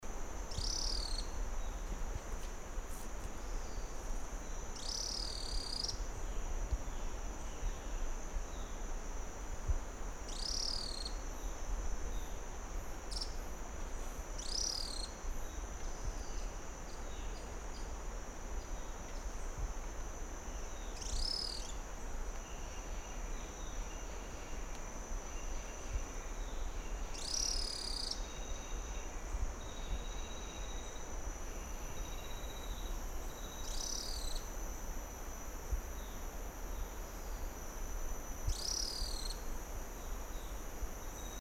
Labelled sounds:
Ecuadorian Tyrannulet (Phylloscartes gualaquizae)
- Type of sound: song
- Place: Nuevo Mundo, Resguardo Indígena Jardín de la Sierra, Orito, Putumayo, Colombia
- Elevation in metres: 815
- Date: 2016-05-24 10:00
- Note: One individual from a couple